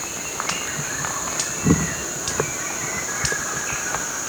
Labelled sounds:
White-tailed Ant Thrush (Neocossyphus poensis)
- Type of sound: call
- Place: Kakamega Forest Reserve, Kenya
- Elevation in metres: 1600
- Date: 2023-06-05 07:30